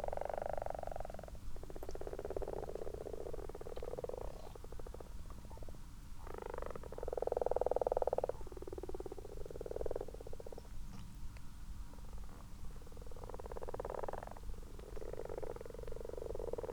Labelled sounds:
Common Frog (Rana temporaria)
- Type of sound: advertisement call